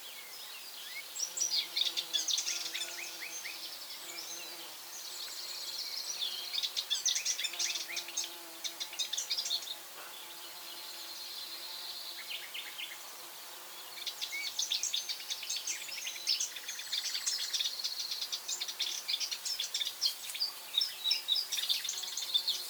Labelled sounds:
Eastern Subalpine Warbler (Curruca cantillans)
- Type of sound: subsong